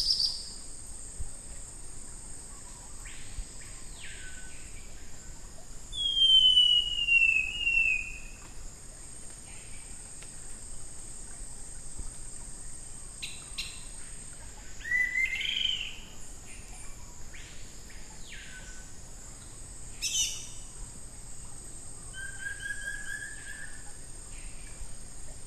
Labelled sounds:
Lawrence's Thrush (Turdus lawrencii)
- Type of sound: song